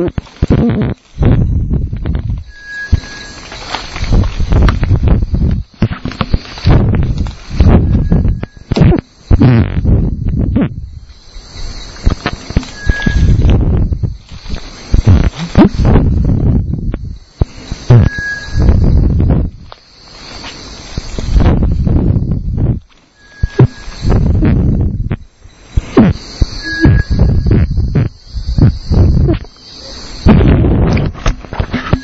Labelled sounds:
Cinereous Tinamou (Crypturellus cinereus)